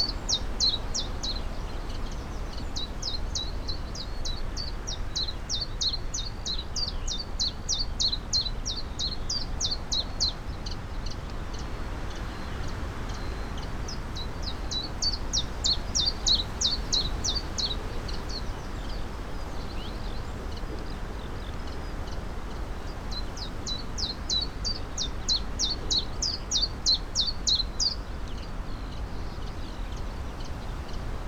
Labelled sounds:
Common Chiffchaff (Phylloscopus collybita)